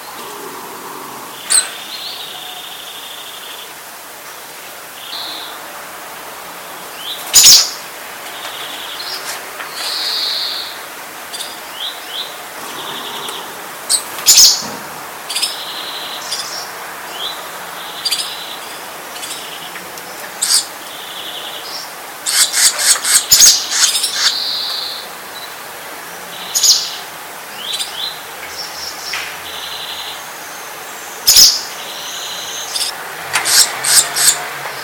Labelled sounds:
Barn Swallow (Hirundo rustica)
- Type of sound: adults feeding babies